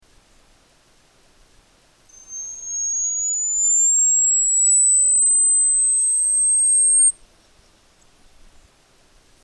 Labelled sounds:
Barred Fruiteater (Pipreola arcuata)
- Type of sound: song
- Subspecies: arcuata
- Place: San Andres-Jimbura road, Cordillera Las Lagunillas, Zamora-Chinchipe, Ecuador
- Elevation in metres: 2700
- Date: 2012-04-10 09:45
- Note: response to playback from a male bird low in a dense patch of trees and bamboo near a stream